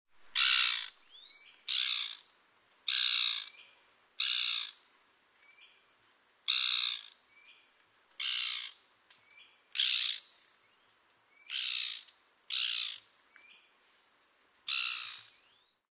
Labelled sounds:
Dusky Antbird (Cercomacroides tyrannina)
- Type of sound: call
- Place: Matraca trail, Inirida, Guainia, Colombia
- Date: 2021-11-20 16:30